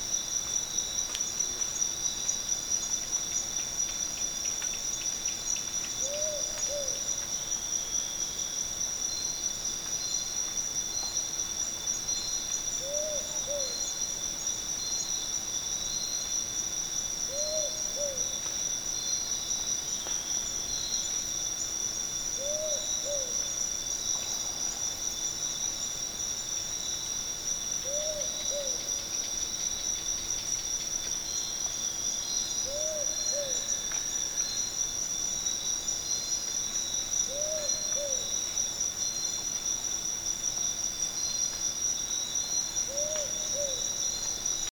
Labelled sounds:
Mindanao Hawk-Owl (Ninox spilocephala)
- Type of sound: song